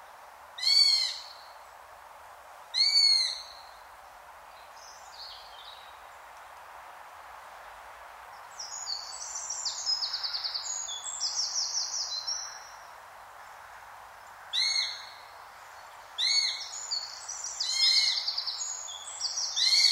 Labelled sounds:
Eurasian Sparrowhawk (Accipiter nisus)
- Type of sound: Calls of fledgelings